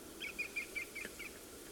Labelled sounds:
European Green Woodpecker (Picus viridis)
- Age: adult
- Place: Saint-Savinien, Charente-Maritime, Nouvelle-Aquitaine, France
- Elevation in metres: 0
- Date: 2020-08-20 09:00